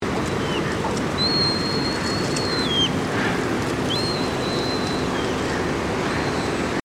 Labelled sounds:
Caspian Tern (Hydroprogne caspia)
- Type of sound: begging call, call
- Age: juvenile
- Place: Salalah, Dhofar Governorate, Oman
- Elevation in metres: 0
- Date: 2018-11-19 16:00